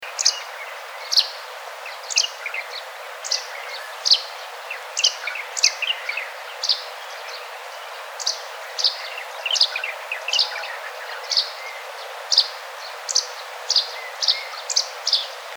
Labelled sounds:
Russet Sparrow (Passer cinnamomeus)
- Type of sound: song
- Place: Xinyang Shi, Henan Sheng, China
- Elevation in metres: 150
- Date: 2019-05-24 10:00